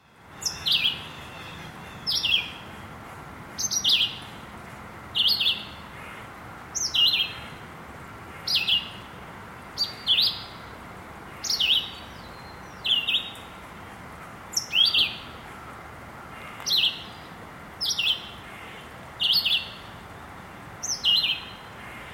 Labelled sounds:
Red-eyed Vireo (Vireo olivaceus)
- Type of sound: song
- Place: Peterborough, Peterborough County, Ontario, Canada
- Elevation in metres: 220
- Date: 2015-05-29 07:30
- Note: Singing from bike bath in urban setting